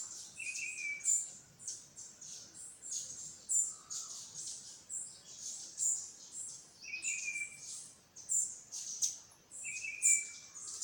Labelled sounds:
Tawny-crested Tanager (Tachyphonus delatrii)
- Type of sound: song
- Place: El Valle de Antón, Coclé Province, Panama
- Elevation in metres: 600
- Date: 2021-06-05 10:22